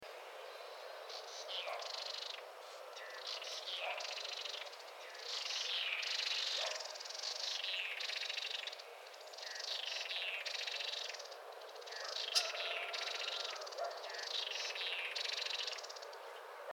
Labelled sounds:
Apolinar's Wren (Cistothorus apolinari)
- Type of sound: song
- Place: Fuquene, Cundinamarca, Colombia
- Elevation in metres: 3000
- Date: 2008-02-19 06:25
- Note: Not sure about altitude. Birds common here, and the voice of the early morning